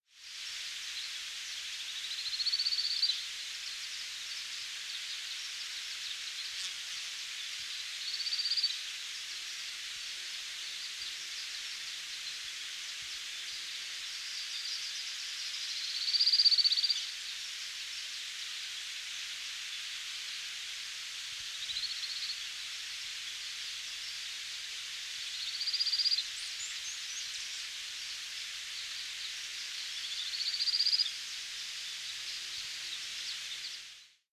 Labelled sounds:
White-chinned Thistletail (Asthenes fuliginosa)
- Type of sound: song
- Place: Bosque Unchog, Huánuco, Peru
- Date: 2008-07-29 11:00
- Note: ID certainty 100%. (Archiv. tape 533 side A track 124 seq. A)